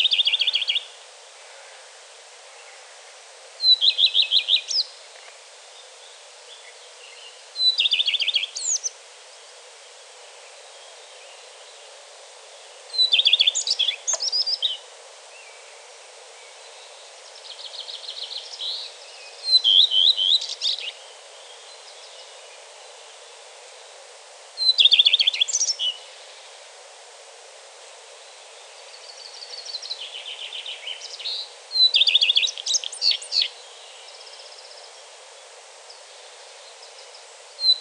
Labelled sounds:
Common Redstart (Phoenicurus phoenicurus)
- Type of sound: song